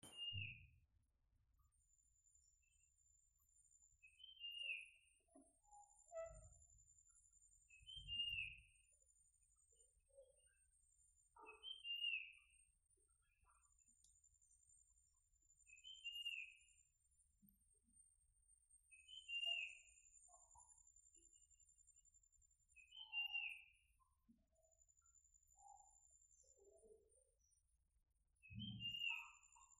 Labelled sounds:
Puff-throated Babbler (Pellorneum ruficeps)
- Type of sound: call, song
- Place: Karnataka, India
- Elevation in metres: 22
- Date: 2018-07-23 09:30